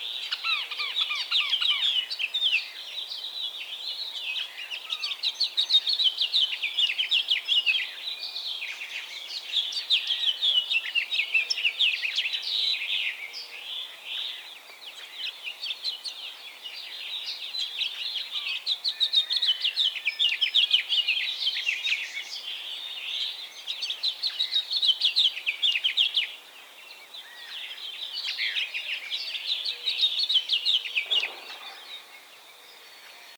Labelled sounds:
House Finch (Haemorhous mexicanus)
- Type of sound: song